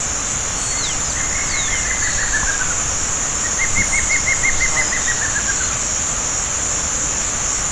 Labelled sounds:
Plain Antvireo (Dysithamnus mentalis)
- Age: adult
- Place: Circasia, Quindío, Colombia
- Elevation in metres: 1700
- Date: 2020-02-22 08:00